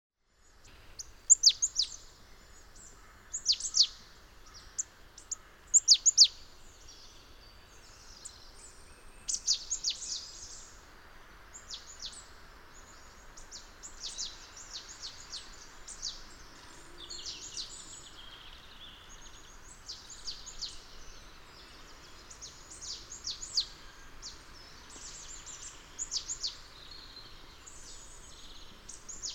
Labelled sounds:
Marsh Tit (Poecile palustris)
- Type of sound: call, flight call
- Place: Bierbeek, Vlaams-Brabant, Vlaanderen, Belgium
- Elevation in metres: 110
- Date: 2021-02-21 09:30